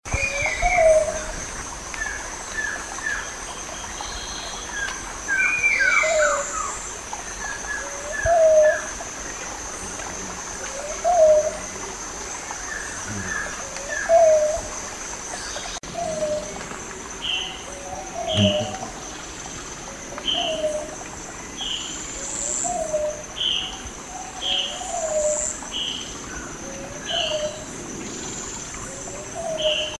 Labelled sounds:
Purplish-backed Quail-Dove (Zentrygon lawrencii)
- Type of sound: call
- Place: El Copé, Coclé, Panama
- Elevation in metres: 750
- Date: 2015-06-12 10:00